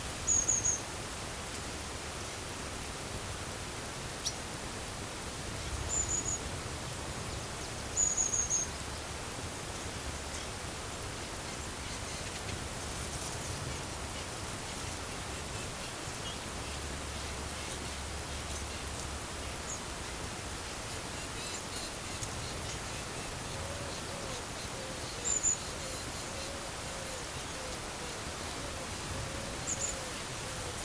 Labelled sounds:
Long-tailed Tit (Aegithalos caudatus)
- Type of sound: song
- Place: Pleubian, Côtes-d'Armor, Bretagne, France
- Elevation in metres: 10
- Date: 2020-07-18 07:00